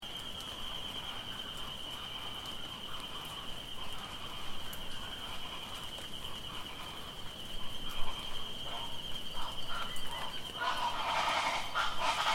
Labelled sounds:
Colombian Chachalaca (Ortalis columbiana)
- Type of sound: song
- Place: Heliconia, Antioquia, Colombia
- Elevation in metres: 1900
- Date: 2017-06-28 08:30
- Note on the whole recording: same group as XC437291